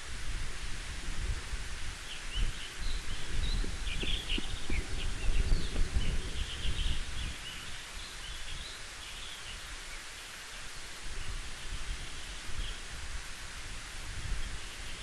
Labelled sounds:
Alpine Accentor (Prunella collaris)